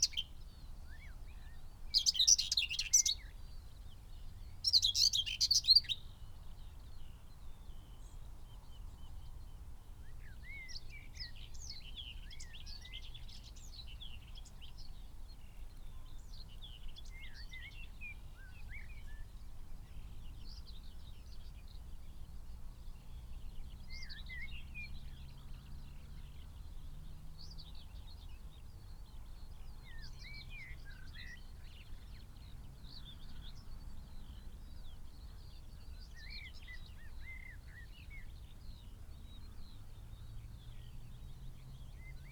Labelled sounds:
Common Whitethroat (Curruca communis)
- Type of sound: song